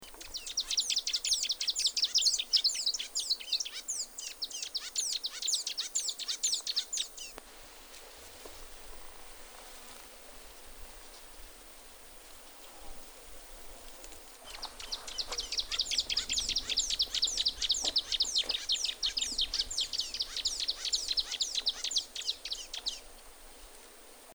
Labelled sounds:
Long-tailed Reed Finch (Donacospiza albifrons)
- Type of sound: song
- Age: adult
- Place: Santo André, Santo André, São Paulo- Estrada do Sal, Brazil
- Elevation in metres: 750
- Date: 2021-04-08 11:00